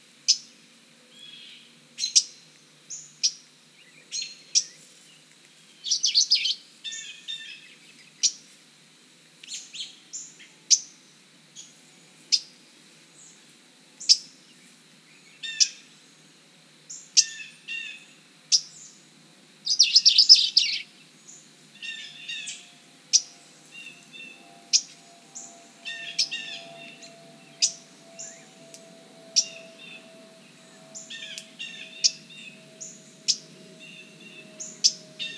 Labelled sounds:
Mourning Warbler (Geothlypis philadelphia)